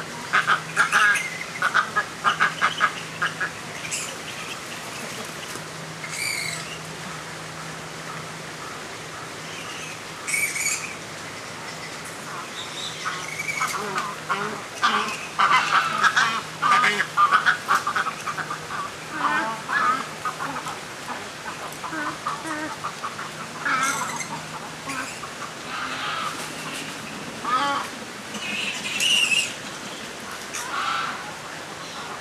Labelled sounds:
Australian White Ibis (Threskiornis molucca)
- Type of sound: call